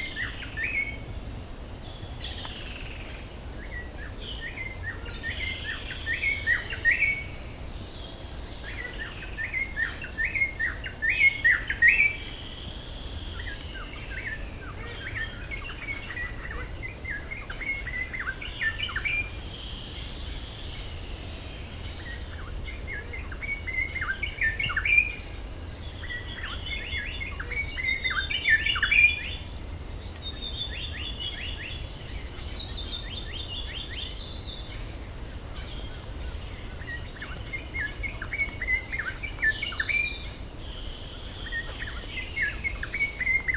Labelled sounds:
White-browed Robin-Chat (Cossypha heuglini)
- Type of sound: song